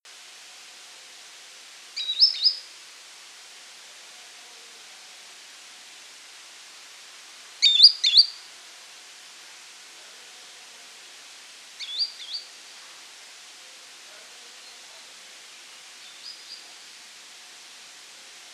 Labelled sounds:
Green Sandpiper (Tringa ochropus)
- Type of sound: flight call
- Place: Arnhem, Arnhem, Gelderland, Netherlands
- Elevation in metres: 10
- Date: 2016-07-24 06:10